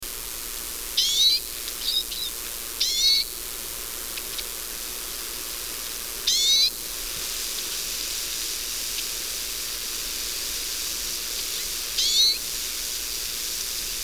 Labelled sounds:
Eurasian Siskin (Spinus spinus)
- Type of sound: call
- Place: Takenetorp, Högboda, Värmland, Sweden
- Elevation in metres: 20
- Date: 1991-07-25 07:00